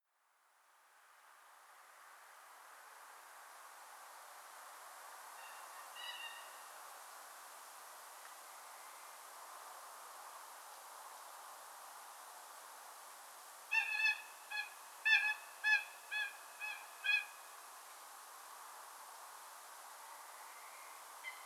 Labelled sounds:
Eurasian Coot (Fulica atra)
- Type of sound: call, flight call, nocturnal flight call
- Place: Arnhem, Arnhem, Gelderland, Netherlands
- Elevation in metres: 10
- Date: 2019-03-22 03:24
- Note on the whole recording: Barn Owl very close by calling